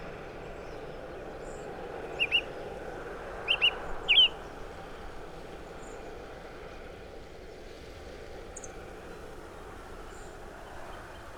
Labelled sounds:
Song Thrush (Turdus philomelos)
- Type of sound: song
- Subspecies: clarkei
- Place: Ryedale District (near Helperthorpe), North Yorkshire, England, United Kingdom
- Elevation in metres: 80
- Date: 2023-02-24 06:25